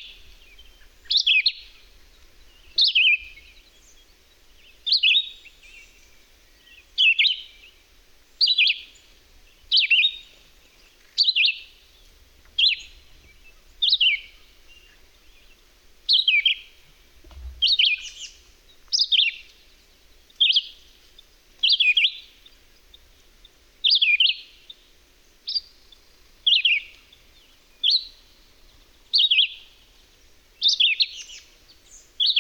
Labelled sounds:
Red-eyed Vireo (Vireo olivaceus)